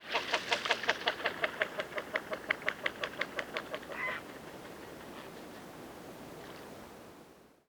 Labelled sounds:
Great Cormorant (Phalacrocorax carbo)
- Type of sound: flight call
- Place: Sääre, Saaremaa Parish, Saare maakond, Estonia
- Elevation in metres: 0
- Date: 2023-10-23 08:00
- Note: Taking flight. HPF